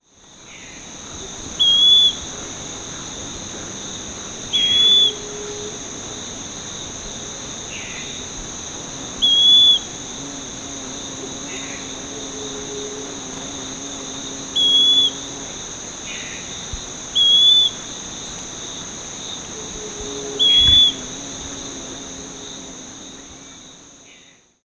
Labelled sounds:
Western Wood Pewee (Contopus sordidulus)
- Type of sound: call
- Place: Sector Vesubio, Los Tarrales, Suchitepéquez, Guatemala
- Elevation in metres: 1400
- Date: 2023-03-30 15:59